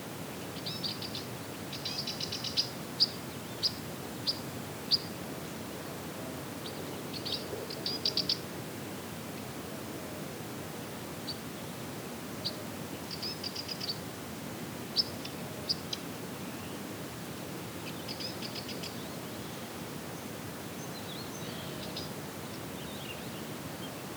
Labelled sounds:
European Pied Flycatcher (Ficedula hypoleuca)
- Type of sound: call